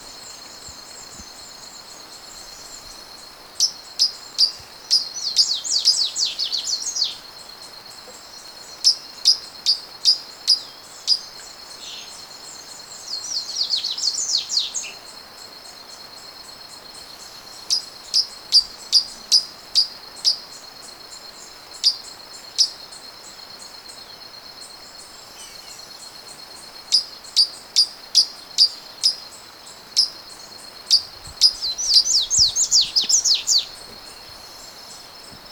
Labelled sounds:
Brown Violetear (Colibri delphinae)
- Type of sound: song